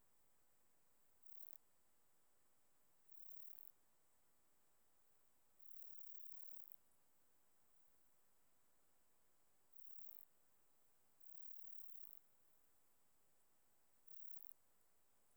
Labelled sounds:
Iberian Bush-cricket (Platycleis iberica)
- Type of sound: calling song